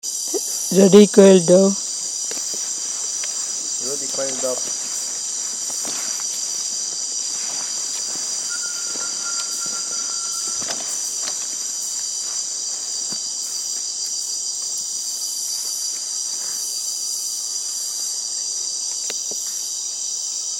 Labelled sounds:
Amazonian Pygmy Owl (Glaucidium hardyi)
- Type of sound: Calling at night, song
- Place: Iturralde, Departamento Autónomo de La Paz, Bolivia
- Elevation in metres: 340
- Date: 2013-12-12 21:30
- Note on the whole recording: It is confirmed as Amazonian Pygmy Owl by Dusan. The guide told us it was Ruddy Quail-doves. The birds were calling at night, initially they were two separate calls and then later they merged their calls, one was of slightly lower frequency than the other. I looked for examples of Ruddy Quail-doves in Xeno-canto but I did not find anything that sounded like this. So I want to confirm this with other experts if they agree with this identification